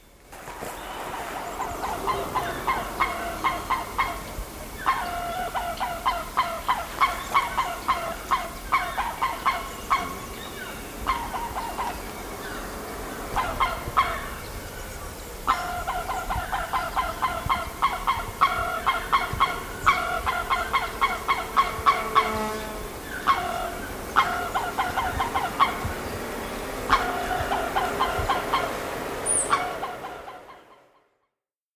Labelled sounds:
Band-tailed Guan (Penelope argyrotis)
- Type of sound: call, song
- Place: San Isidro - Andes, Venezuela
- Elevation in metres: 1600